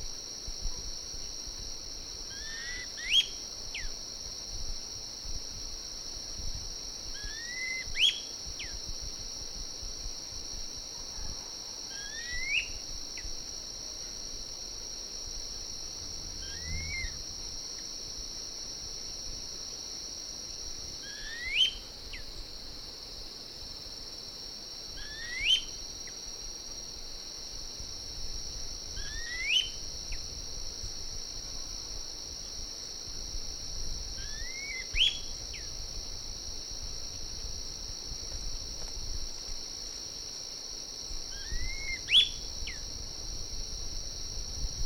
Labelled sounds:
Pale-bellied Mourner (Rhytipterna immunda)